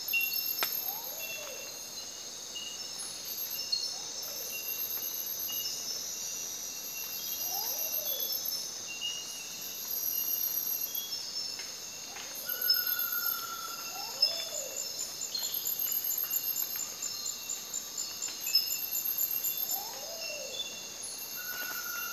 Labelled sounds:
Long-tailed Potoo (Nyctibius aethereus)
- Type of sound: call